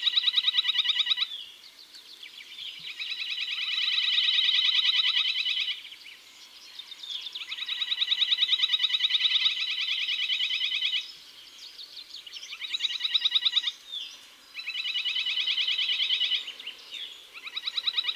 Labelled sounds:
Krüper's Nuthatch (Sitta krueperi)
- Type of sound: song